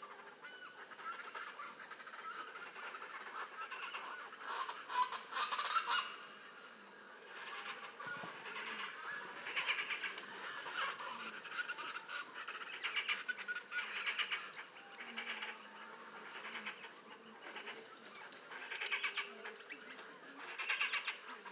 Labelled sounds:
Rufous-bellied Chachalaca (Ortalis wagleri)